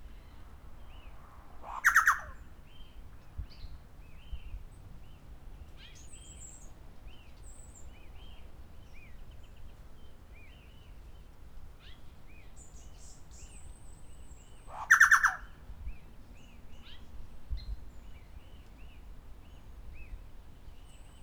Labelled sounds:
Chucao Tapaculo (Scelorchilus rubecula)